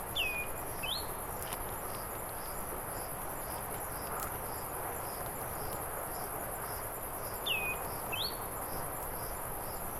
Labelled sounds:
Greenish Schiffornis (Schiffornis virescens)
- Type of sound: song
- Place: Casca d'Anta, Parque Nacional da Serra da Canastra, Minas Gerais, Brazil
- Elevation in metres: 850
- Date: 2016-12-28 18:30
- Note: At the beginning of the trail to the plateau